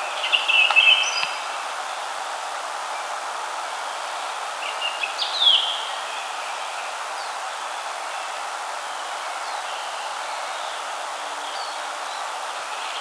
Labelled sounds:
Song Thrush (Turdus philomelos)
- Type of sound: song